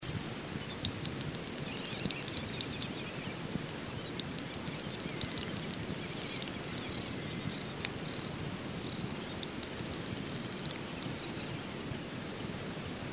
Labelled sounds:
Great Snipe (Gallinago media)
- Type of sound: song
- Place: Budy, Poland
- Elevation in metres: 105
- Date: 1988-06-28 23:00
- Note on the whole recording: Tape ref. 1B 4-58